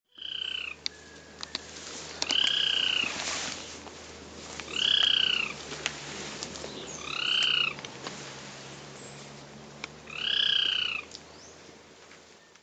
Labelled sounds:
Pale-bellied Tapaculo (Scytalopus griseicollis)
- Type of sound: song
- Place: La Trinidad, Guasca, Cundinamarca, Colombia
- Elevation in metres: 2900
- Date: 2016-03-22 08:00